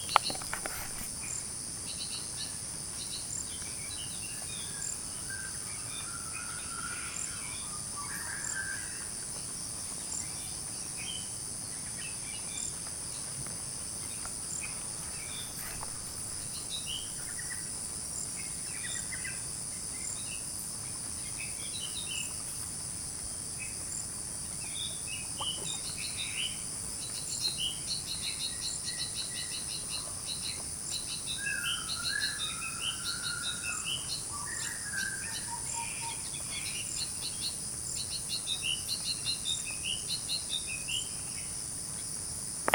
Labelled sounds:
Hairy-backed Bulbul (Tricholestes criniger)
- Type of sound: call
- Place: Paya Maga, Sarawak, Borneo, Malaysia
- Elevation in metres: 500
- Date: 2018-05-04 06:30